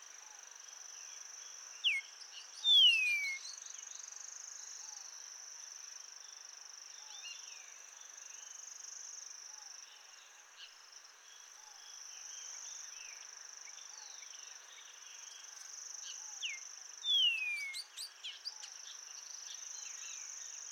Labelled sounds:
Cinnamon-bellied Saltator (Saltator grandis)
- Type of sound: song